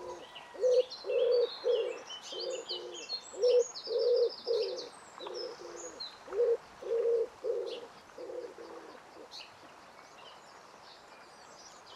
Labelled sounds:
Common Wood Pigeon (Columba palumbus)
- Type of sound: song